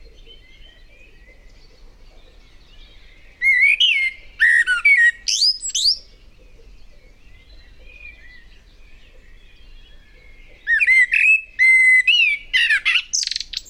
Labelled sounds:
Common Blackbird (Turdus merula)
- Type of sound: song